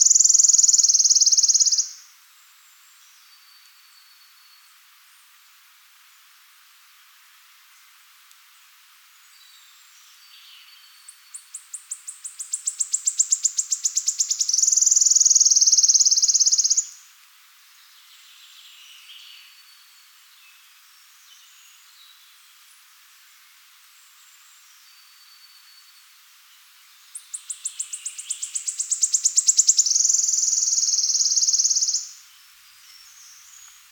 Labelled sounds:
Wood Warbler (Phylloscopus sibilatrix)
- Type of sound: song